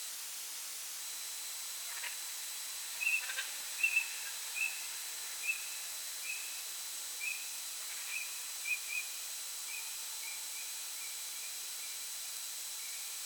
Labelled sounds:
Eurasian Teal (Anas crecca)
- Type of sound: flight call, nocturnal flight call
- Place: Hov, Uppsala, Uppsala län, Sweden
- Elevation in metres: 30
- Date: 2022-04-26 23:23